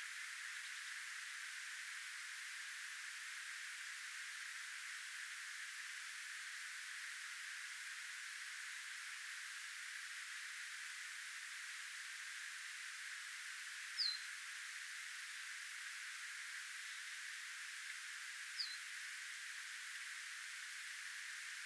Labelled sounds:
Coal Tit (Periparus ater)
- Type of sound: call